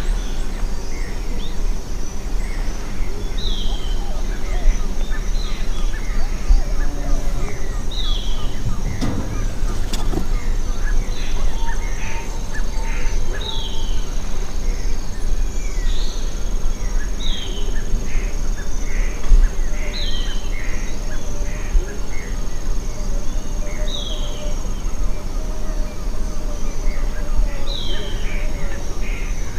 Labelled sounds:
White-browed Hawk (Leucopternis kuhli)
- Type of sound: call
- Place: Cristalino Jungle Lodge, MT, Brazil
- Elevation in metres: 240
- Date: 2007-10-11 06:50
- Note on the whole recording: trip report